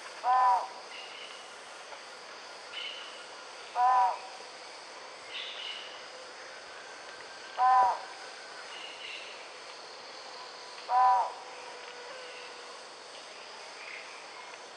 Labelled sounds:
Broad-billed Motmot (Electron platyrhynchum)